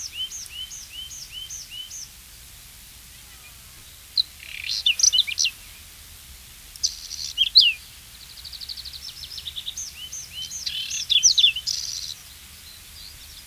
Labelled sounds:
Whinchat (Saxicola rubetra)
- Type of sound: song